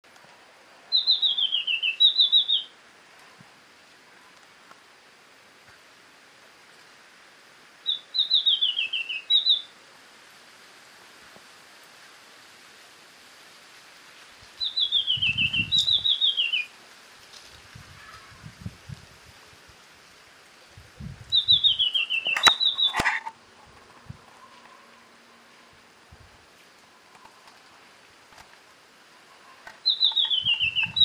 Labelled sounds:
Masked Gnatcatcher (Polioptila dumicola)
- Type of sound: song
- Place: Reserva do Setor Sítio de Recreio Caraíbas-Goiânia, Goiás, Brazil
- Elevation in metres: 750
- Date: 2017-07-11 14:10